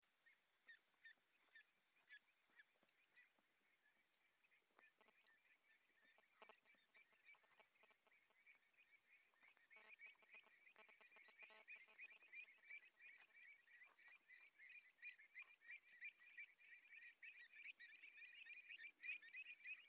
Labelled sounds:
Pied Avocet (Recurvirostra avosetta)
- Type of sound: alarm call, call
- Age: adult
- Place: Hengsha Island, Shanghai, Chongming, China
- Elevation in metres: 0
- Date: 2018-05-03 12:00